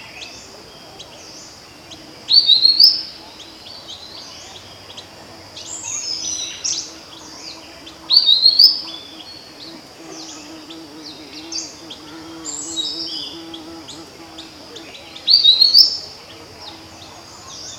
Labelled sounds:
Grey-headed Canary-flycatcher (Culicicapa ceylonensis)
- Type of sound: full song